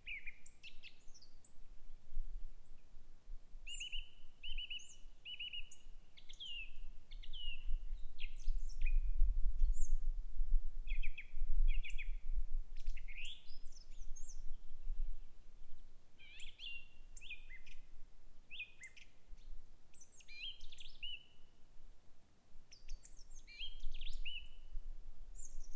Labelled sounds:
Song Thrush (Turdus philomelos)
- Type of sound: song